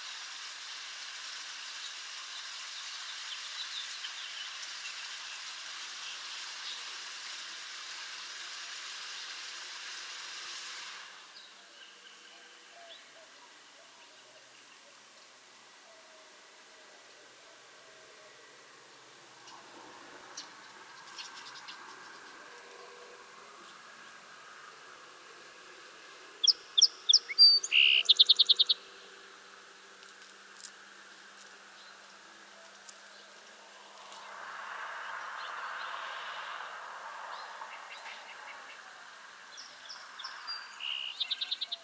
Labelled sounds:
Song Sparrow (Melospiza melodia)